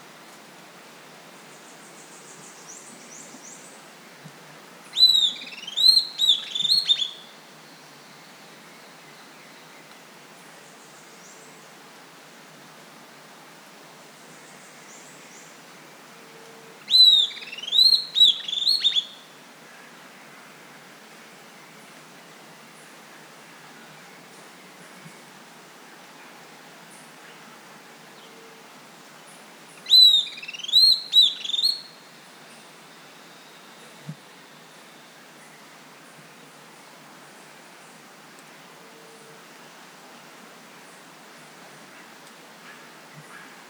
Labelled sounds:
Southern Antpipit (Corythopis delalandi)
- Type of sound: song